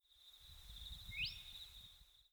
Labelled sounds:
Andean Tinamou (Nothoprocta pentlandii)
- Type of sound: song
- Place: Villavicencio - Mendoza, Argentina
- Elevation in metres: 1900
- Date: 2016-12-06 20:00